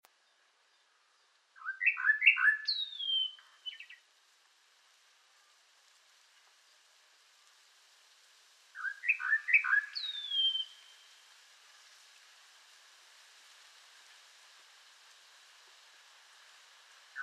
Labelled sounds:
Blue Mockingbird (Melanotis caerulescens)
- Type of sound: song
- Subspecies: caerulescens
- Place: Copala, Concordia, Sinaloa, Mexico
- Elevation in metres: 500
- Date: 2019-04-19 13:39